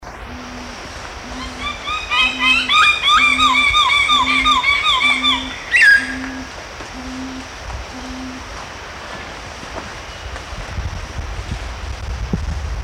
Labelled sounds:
Papuan Frogmouth (Podargus papuensis)
- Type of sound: song
- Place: Papua New Guinea 'Spirit Garden', Tari, Papua New Guinea
- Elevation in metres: 1600
- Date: 2006-12-27 15:15